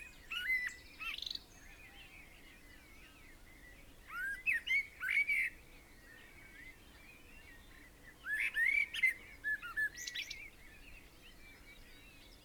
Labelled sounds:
Common Blackbird (Turdus merula)